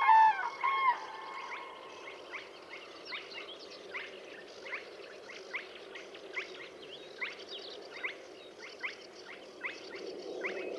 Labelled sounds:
Common Crane (Grus grus)